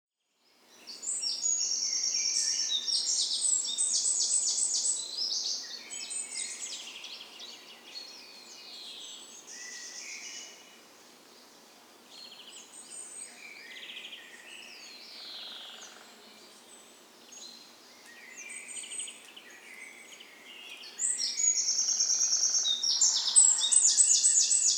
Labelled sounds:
Eurasian Wren (Troglodytes troglodytes)
- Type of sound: song
- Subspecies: hyrcanus
- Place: Ziarat, Golestan Province, Iran
- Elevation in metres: 1200
- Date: 2022-04-27 06:50